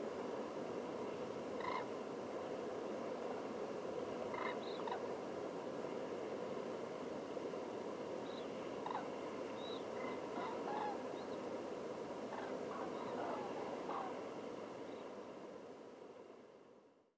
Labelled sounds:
Common Crane (Grus grus)
- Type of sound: nocturnal flight call